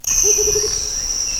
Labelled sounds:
Rufous Motmot (Baryphthengus martii)
- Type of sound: song
- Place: Panama Canopy Tower, Panama
- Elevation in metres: 240
- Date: 2000-12-26